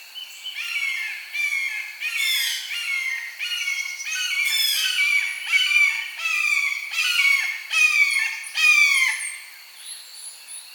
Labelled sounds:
Red-shouldered Hawk (Buteo lineatus)
- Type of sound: song
- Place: Hendrix Habitat - Fairview, Williamson County, Tennessee, United States
- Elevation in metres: 260
- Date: 2020-06-02 05:00